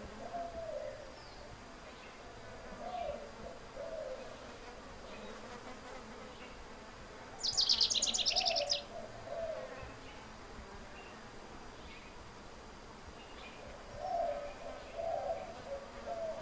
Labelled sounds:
Rufous-crowned Sparrow (Aimophila ruficeps)
- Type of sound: song